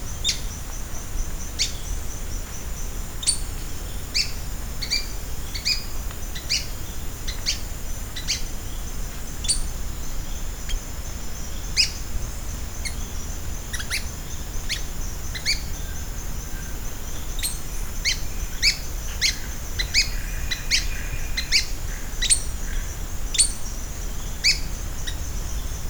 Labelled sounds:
Ochre-bellied Flycatcher (Mionectes oleagineus)
- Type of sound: song